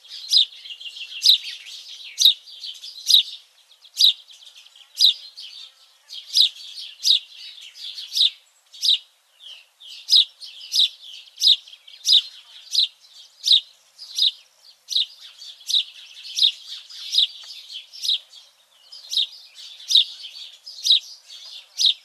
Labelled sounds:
House Sparrow (Passer domesticus)